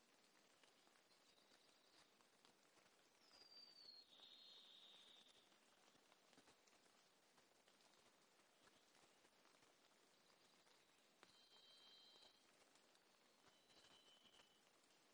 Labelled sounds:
Varied Thrush (Ixoreus naevius)
- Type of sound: song